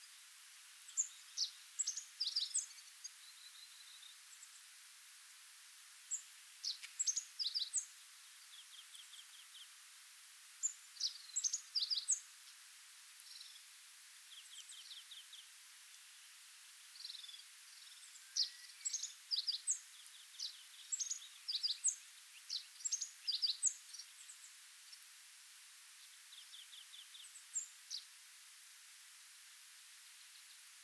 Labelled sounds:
Red-fronted Serin (Serinus pusillus)
- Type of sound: call